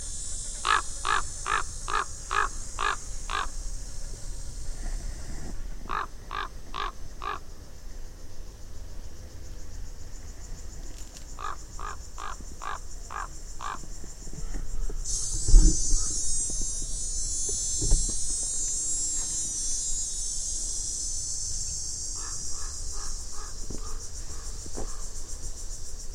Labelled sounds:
Northern Raven (Corvus corax)
- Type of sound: flight call
- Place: canyon del sabino Santa María Tecomavaca, Santa María Tecomavaca, Oaxaca, Mexico
- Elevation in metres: 650
- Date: 2017-08-26 10:00
- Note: widltronics mono amplified Tascam DR 05